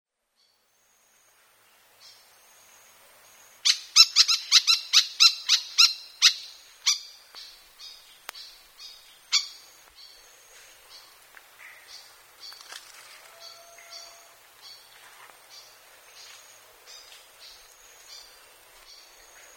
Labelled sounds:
Malaysian Pied Fantail (Rhipidura javanica)
- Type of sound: alarm call
- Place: Can Gio Forest Park, Vietnam
- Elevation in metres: 0
- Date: 2008-10-19 12:00